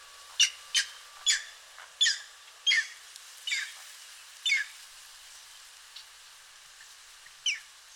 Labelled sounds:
Green Heron (Butorides virescens)
- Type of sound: alarm call
- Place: Paredones, Ahome, Sinaloa, Mexico
- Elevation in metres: 0
- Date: 2020-03-08 11:30